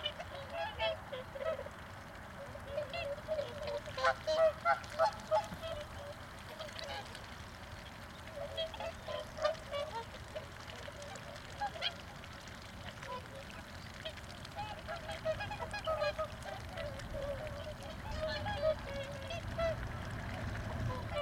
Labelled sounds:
Whooper Swan (Cygnus cygnus)